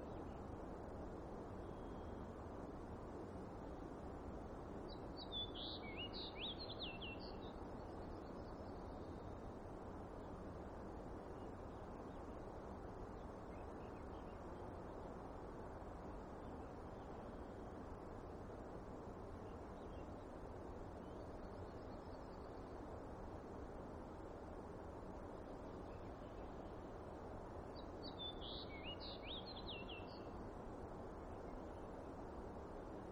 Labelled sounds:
Red Fox Sparrow (Passerella iliaca)
- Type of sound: song